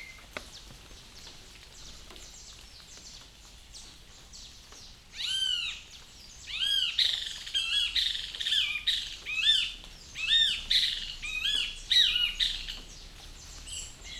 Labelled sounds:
Great Kiskadee (Pitangus sulphuratus)
- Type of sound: song